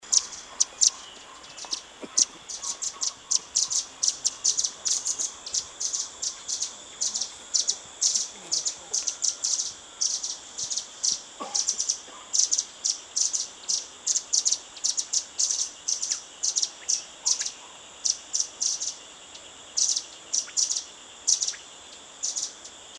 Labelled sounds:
Velvet-fronted Nuthatch (Sitta frontalis)
- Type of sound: alarm call
- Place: Near Nabang, China
- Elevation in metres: 1550
- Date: 2008-05-26 16:30
- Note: A group of 4-5 individuals displaying mobbing behavior after broadcast of owl recording. Habitat: scrubby secondary growth and light woodland. Location is approximate; my notes indicate about 20km from Nabang